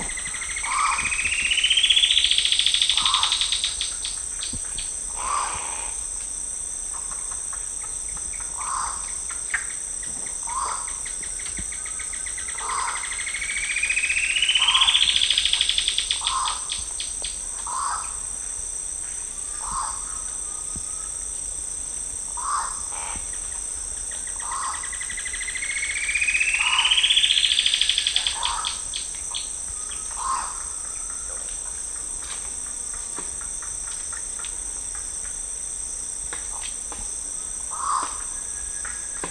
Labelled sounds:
Striped Woodcreeper (Xiphorhynchus obsoletus)
- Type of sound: song
- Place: Remanso, Baures, Itenez, Beni Department, Bolivia
- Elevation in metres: 160
- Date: 2020-11-05 14:32